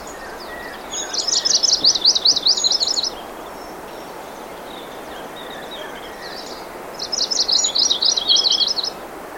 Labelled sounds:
Greenish Warbler (Phylloscopus trochiloides)
- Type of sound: song
- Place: Gaodianzi, Rilong, Sichuan, China
- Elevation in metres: 3500
- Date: 2015-06-07 08:00